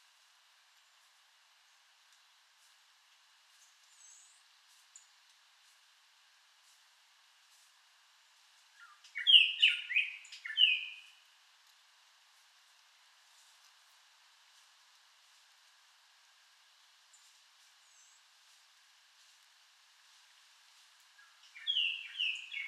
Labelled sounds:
Blue Mockingbird (Melanotis caerulescens)
- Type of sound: song